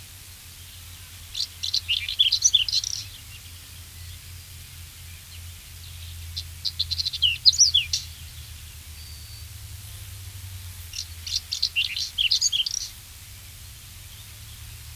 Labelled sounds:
Whinchat (Saxicola rubetra)
- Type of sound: song